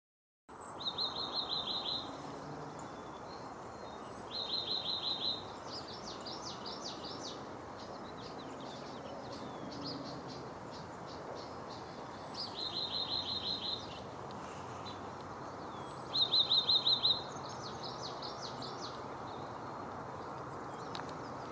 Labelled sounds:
Bewick's Wren (Thryomanes bewickii)
- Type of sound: song
- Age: adult
- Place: Vancouver Island (near Victoria), Capital, British Columbia, Canada
- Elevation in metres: 20
- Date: 2021-05-31 16:00